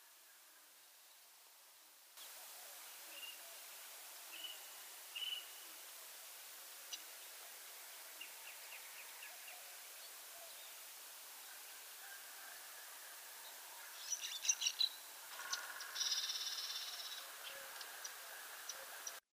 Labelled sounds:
Belding's Yellowthroat (Geothlypis beldingi)
- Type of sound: call